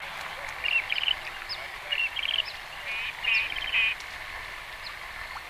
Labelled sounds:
Western Grebe (Aechmophorus occidentalis)
- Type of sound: call
- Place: San Diego area, CA, United States
- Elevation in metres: 0
- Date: 2007-02-21 17:40
- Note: ID certainty 100%. (Archiv. tape 501 side A track 161 seq. A)